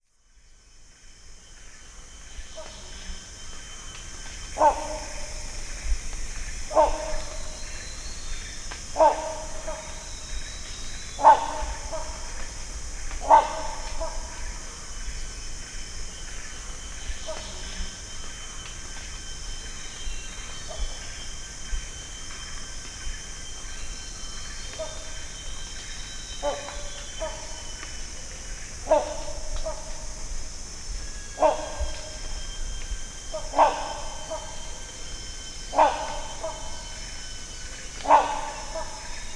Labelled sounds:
Rhinoceros Hornbill (Buceros rhinoceros)
- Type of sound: call
- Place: Danum Valley, Sabah, Borneo, Malaysia
- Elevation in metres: 300
- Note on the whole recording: landed, then in flight